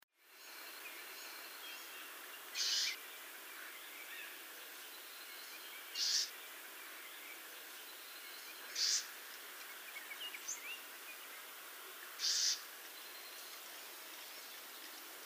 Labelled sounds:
Bewick's Wren (Thryomanes bewickii)
- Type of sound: call, song
- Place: Laguna Meadows Trail, Big Bend National Park, Brewster Co., Texas, United States
- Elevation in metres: 2000
- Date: 2011-06-18 10:44